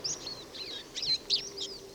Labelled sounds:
Eurasian Siskin (Spinus spinus)
- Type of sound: flight call, imitation
- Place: Poigny-la-Forêt, Yvelines, Île-de-France, France
- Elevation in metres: 170
- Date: 2022-11-05 09:00